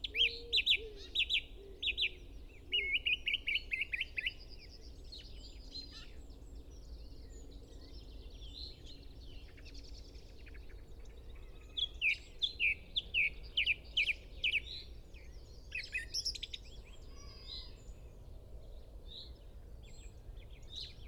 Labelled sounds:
Song Thrush (Turdus philomelos)
- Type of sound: song